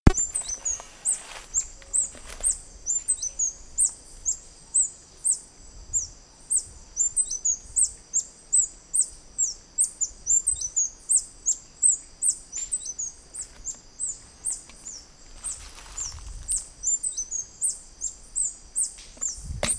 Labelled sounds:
Stripe-throated Hermit (Phaethornis striigularis)
- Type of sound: song
- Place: Wilson Botanical Garden, Las Cruces, Puntaneras, Costa Rica
- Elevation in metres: 1000
- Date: 2019-03-04 15:00
- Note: Courtship display-lek song